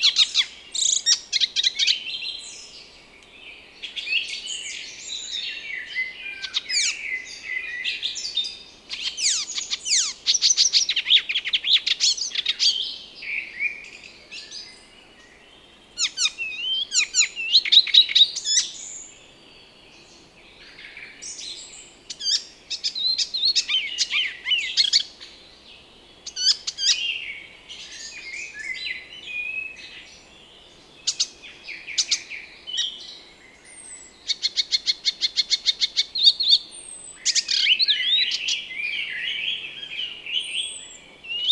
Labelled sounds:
Icterine Warbler (Hippolais icterina)